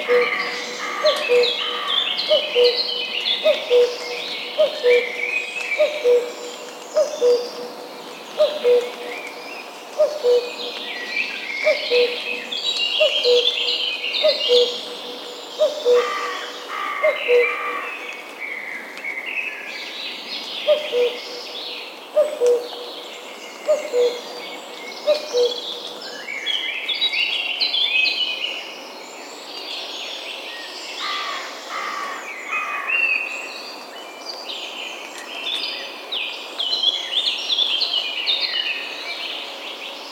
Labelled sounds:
Common Cuckoo (Cuculus canorus)
- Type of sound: song